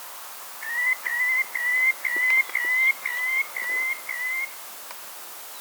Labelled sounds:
Surfbird (Calidris virgata)
- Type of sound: call
- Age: adult
- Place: Surfbird spot, upper Atigun River area, United States
- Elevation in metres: 1400
- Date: 2022-06-01 09:00
- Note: Distant, heavily processed